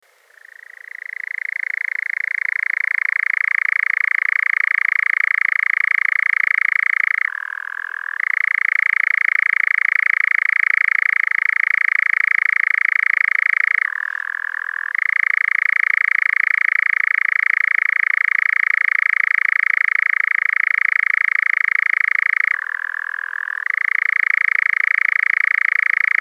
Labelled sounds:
European Nightjar (Caprimulgus europaeus)
- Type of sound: song
- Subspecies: europaeus
- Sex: male
- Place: Forêt de Fontainebleau (near Fontainebleau), Seine-et-Marne, Île-de-France, France
- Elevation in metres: 130
- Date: 2008-05-13 22:00
- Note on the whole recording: A long sentence